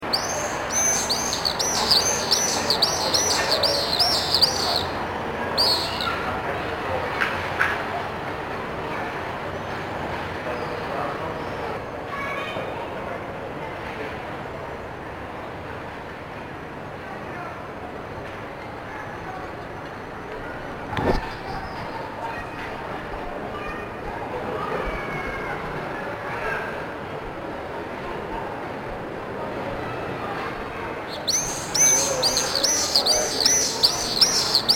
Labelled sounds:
Common Swift (Apus apus)
- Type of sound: call
- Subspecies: apus
- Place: Área Metropolitalitana y Corredor del Henares (near Madrid), Madrid, Comunidad de Madrid, Spain
- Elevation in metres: 650
- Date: 2018-08-15 20:00